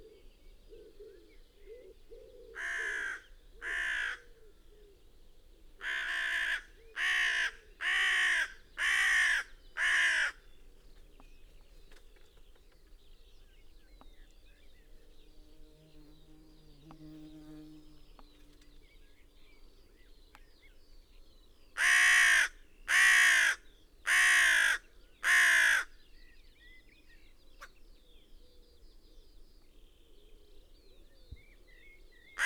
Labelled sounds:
Carrion Crow (Corvus corone)
- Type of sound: alarm call, call, flight call
- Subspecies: corone
- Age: adult
- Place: Ryedale District (near West Lutton), North Yorkshire, England, United Kingdom
- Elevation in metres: 90
- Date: 2023-06-17 07:32
- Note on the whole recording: Crow call ... not edited ... background noise ... recorded close to nest site